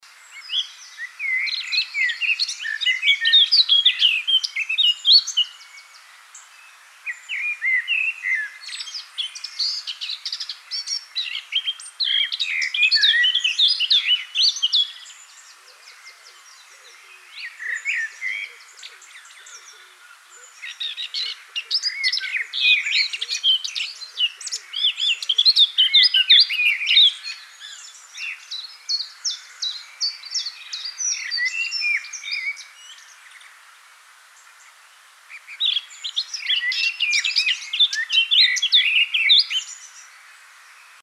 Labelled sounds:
Eurasian Blackcap (Sylvia atricapilla)
- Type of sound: song
- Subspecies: atricapilla
- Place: Eldred Ave, Brighton and Hove, England, United Kingdom
- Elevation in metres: 50
- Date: 2020-04-11 06:42